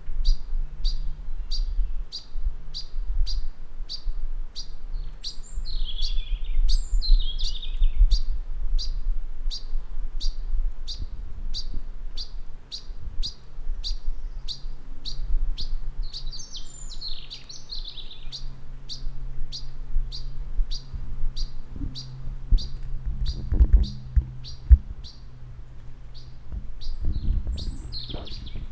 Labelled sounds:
European Pied Flycatcher (Ficedula hypoleuca)
- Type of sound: alarm call